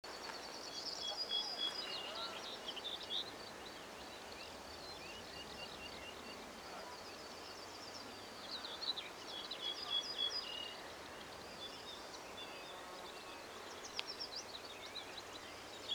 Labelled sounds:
Ortolan Bunting (Emberiza hortulana)
- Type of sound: song
- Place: Inowłódz, Dolina Pilicy, Poland
- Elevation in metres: 180
- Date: 2012-06-09 10:50